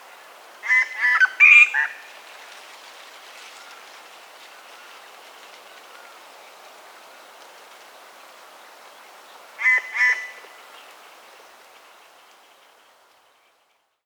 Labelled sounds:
Grey Treepie (Dendrocitta formosae)
- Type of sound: call